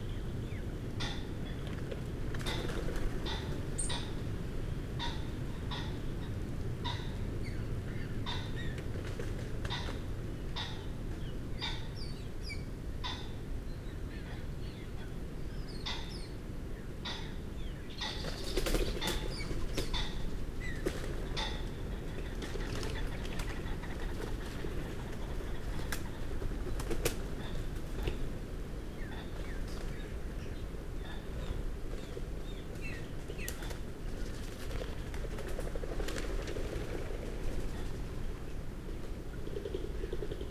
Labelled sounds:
Common Pheasant (Phasianus colchicus)